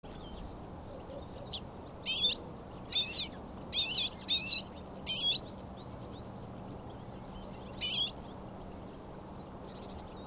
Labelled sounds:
Common Redpoll (Acanthis flammea)
- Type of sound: call
- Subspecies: flammea
- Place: Cheboksary, gorod Cheboksary, Республика Чувашская - Чувашия, Russian Federation
- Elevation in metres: 190
- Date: 2018-01-19 09:30